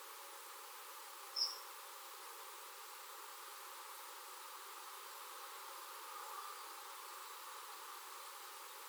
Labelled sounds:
Common Kingfisher (Alcedo atthis)
- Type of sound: flight call
- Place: Bobingen / Schwettinger -in Bayern, Germany
- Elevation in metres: 516
- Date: 2018-07-11